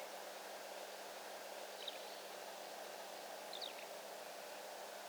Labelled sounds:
Eurasian Skylark (Alauda arvensis)
- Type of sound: flight call, nocturnal flight call
- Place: Aljarafe (near Sanlúcar la Mayor), Sevilla, Andalucía, Spain
- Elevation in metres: 140
- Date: 2024-03-07 04:45
- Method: in the hand